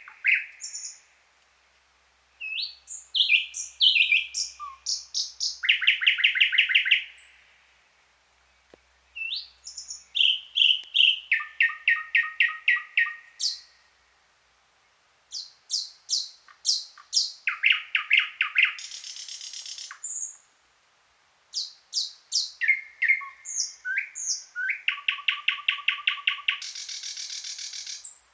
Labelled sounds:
Thrush Nightingale (Luscinia luscinia)
- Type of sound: song